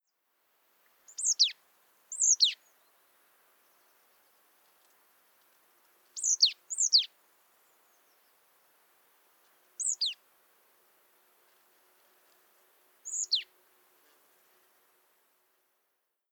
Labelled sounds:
Marsh Tit (Poecile palustris)
- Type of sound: call
- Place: Aardlapalu, Kastre Rural Municipality, Tartu maakond, Estonia
- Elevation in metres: 30
- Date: 2021-07-10 06:00